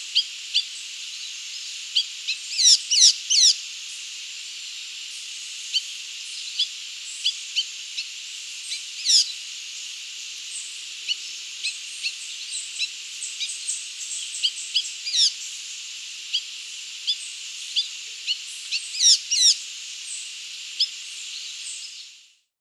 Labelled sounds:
Tawny-capped Euphonia (Euphonia anneae)
- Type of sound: call